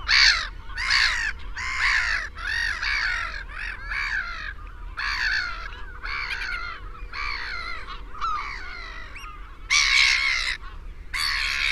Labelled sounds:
Eurasian Oystercatcher (Haematopus ostralegus)